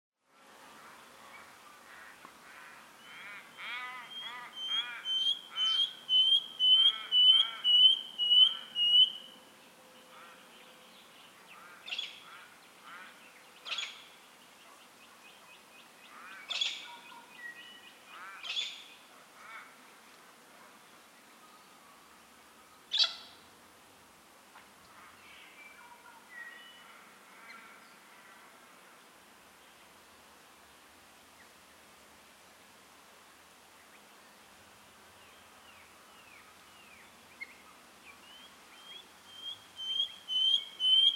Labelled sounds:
Shining Bronze Cuckoo (Chrysococcyx lucidus)
- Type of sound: song
- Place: Goldie, Macedon Ranges Shire, Victoria, Australia
- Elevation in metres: 550
- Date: 2020-10-12 08:00